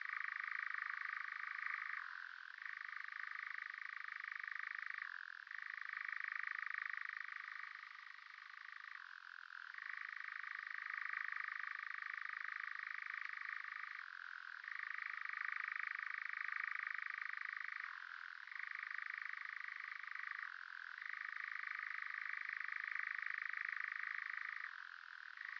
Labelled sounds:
European Nightjar (Caprimulgus europaeus)
- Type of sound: song
- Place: Balloerveld, Aa en Hunze, Drenthe, Netherlands
- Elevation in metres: 0
- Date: 2022-06-03 22:30